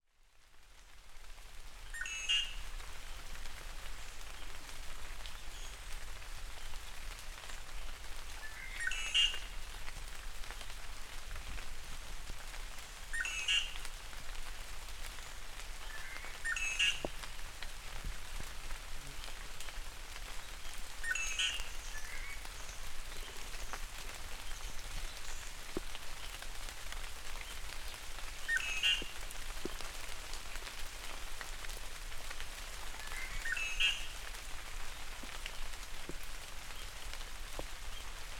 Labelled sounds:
Rufous Treepie (Dendrocitta vagabunda)
- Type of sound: song
- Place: Doi Ang Khang, North Western Thailand, Thailand
- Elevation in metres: 1400
- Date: 2023-11-06 10:30